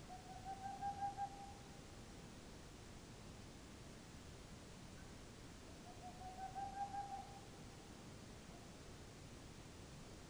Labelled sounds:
Boreal Owl (Aegolius funereus)
- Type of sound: song